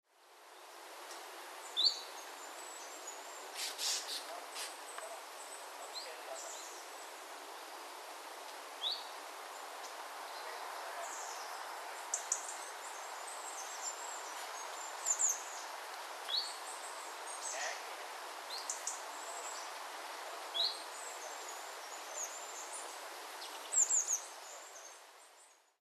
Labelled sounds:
Common Chiffchaff (Phylloscopus collybita)
- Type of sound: call
- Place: Vårnäs, Kirkkonummi, Uusimaa, Finland
- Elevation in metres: 0
- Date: 2015-09-27 09:59